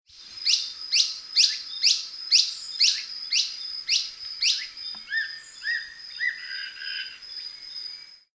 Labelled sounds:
Pearly Antshrike (Megastictus margaritatus)